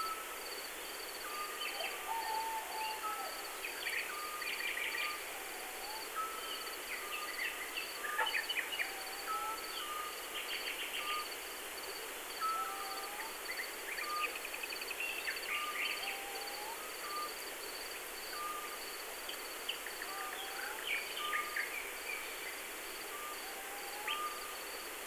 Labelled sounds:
Eurasian Scops Owl (Otus scops)